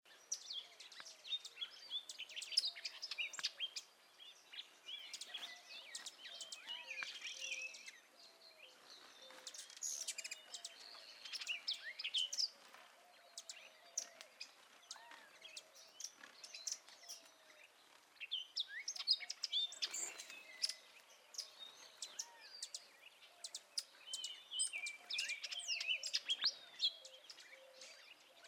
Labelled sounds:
Hooded Oriole (Icterus cucullatus)
- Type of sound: song
- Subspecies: nelsoni
- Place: Portal, Arizona, United States
- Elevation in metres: 1400
- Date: 2011-06-04 07:13
- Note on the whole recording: one-year-old male song including much appropriation